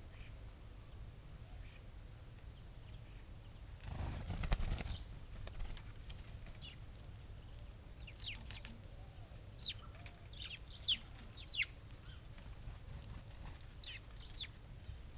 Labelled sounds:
House Sparrow (Passer domesticus)
- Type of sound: call